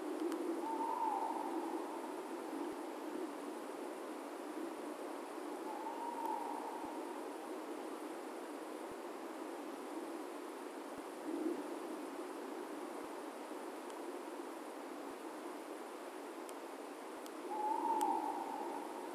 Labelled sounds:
Tawny Owl (Strix aluco)